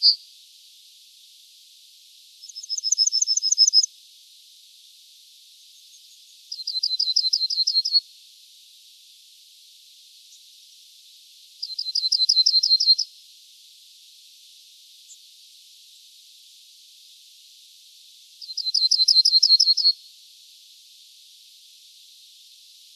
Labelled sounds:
Yellowhammer (Emberiza citrinella)